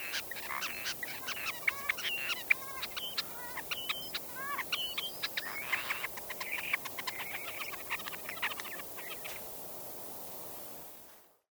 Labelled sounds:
Common Starling (Sturnus vulgaris)